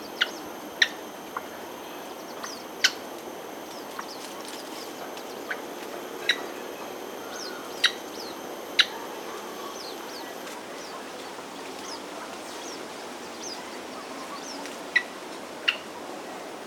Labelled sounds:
White-breasted Waterhen (Amaurornis phoenicurus)
- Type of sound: call
- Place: West Coast Park, Singapore
- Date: 2021-12-04 17:52
- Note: An adult clucking while walking with 3 chicks